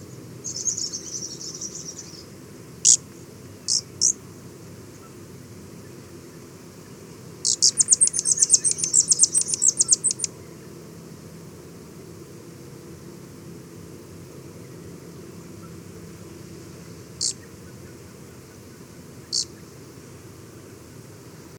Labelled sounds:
Tyrian Metaltail (Metallura tyrianthina)
- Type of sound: song